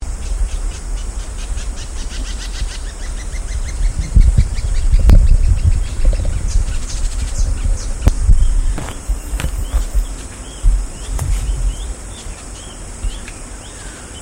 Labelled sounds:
Pale-billed Scrubwren (Aethomyias spilodera)
- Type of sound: call
- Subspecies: granti
- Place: Mile 45, Freeport, Papua, Indonesia
- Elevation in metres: 500
- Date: 1997-01-20 11:16
- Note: Small flock seen of three birds, pale orangish bill, fine streaks on pale breast, whitish belly, uniform brown above, darkish legs, same birds as in XC122101